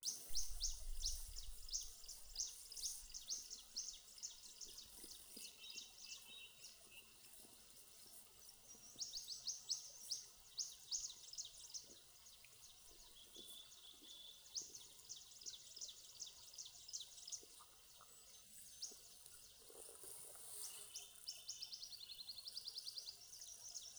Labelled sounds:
Chinese Leaf Warbler (Phylloscopus yunnanensis)
- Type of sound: call, song
- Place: Hubei, China
- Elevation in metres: 2000
- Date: 2023-05-12 17:47